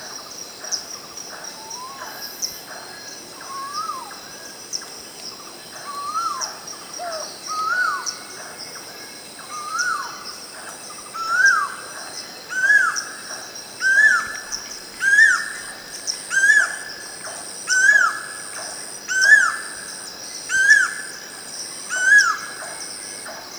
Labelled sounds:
Asian Koel (Eudynamys scolopaceus)
- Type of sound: song
- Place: Dong Nai, Tân Phú, Đồng Nai, Vietnam
- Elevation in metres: 120
- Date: 2018-03-25 05:00
- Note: In tree above road through secondary vegetation, south of Park HQ. Early dawn